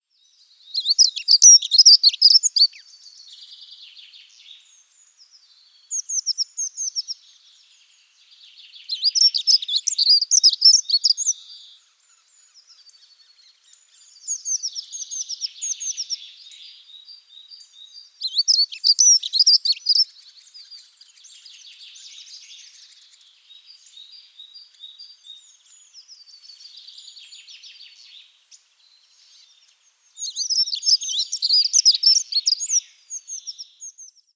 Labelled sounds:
Dunnock (Prunella modularis)
- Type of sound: song
- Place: Staupshaugen, Levanger, Nord-Trøndelag, Norway
- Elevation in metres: 20
- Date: 2016-04-03 07:00